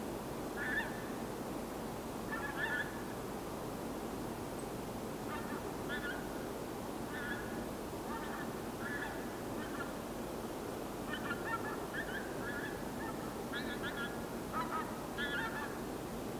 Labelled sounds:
Pink-footed Goose (Anser brachyrhynchus)
- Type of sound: call, flight call, nocturnal flight call
- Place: Filey, North Yorkshire, England, United Kingdom
- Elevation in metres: 40
- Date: 2022-03-22 03:05